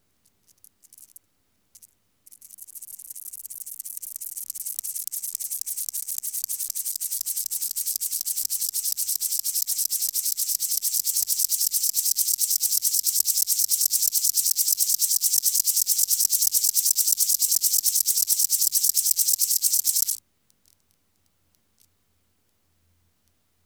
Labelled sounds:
Chorthippus apricarius
- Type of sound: calling song